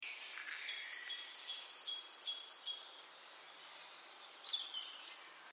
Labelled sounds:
Spotted Flycatcher (Muscicapa striata)
- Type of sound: call
- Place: Elzetterbosch, Vijlen, Zuid-Limburg, Netherlands
- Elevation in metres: 200
- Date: 2012-05-08 14:00